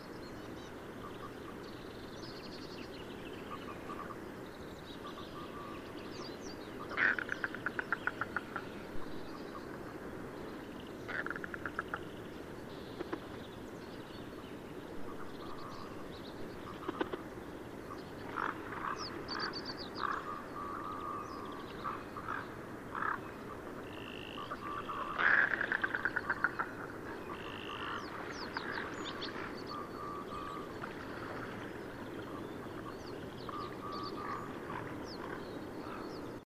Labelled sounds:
Common Merganser (Mergus merganser)
- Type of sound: song